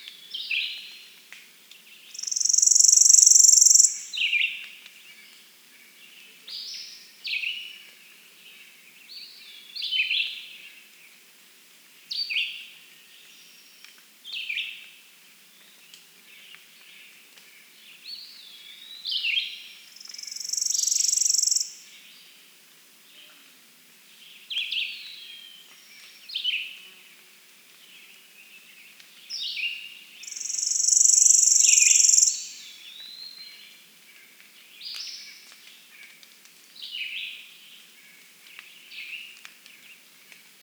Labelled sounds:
Worm-eating Warbler (Helmitheros vermivorum)
- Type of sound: song